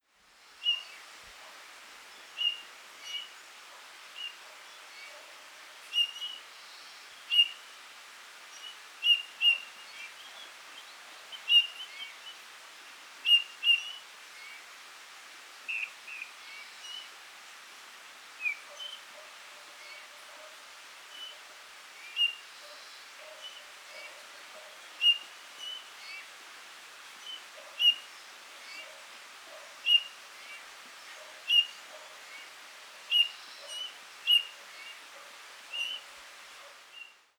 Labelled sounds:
Eurasian Bullfinch (Pyrrhula pyrrhula)
- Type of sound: call
- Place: A Paradanta (near Covelo), Pontevedra, Galicia, Spain
- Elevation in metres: 360
- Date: 2017-07-03 12:00
- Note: SennheiserME66-K6/ZOOM H2n ; High Pass Filter 1800Hz 6db